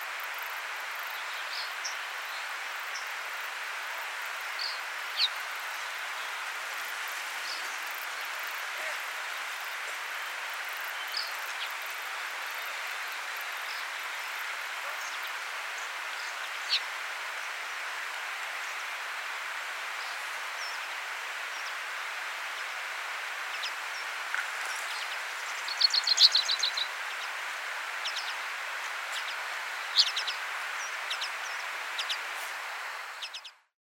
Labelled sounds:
New Zealand Pipit (Anthus novaeseelandiae)
- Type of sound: call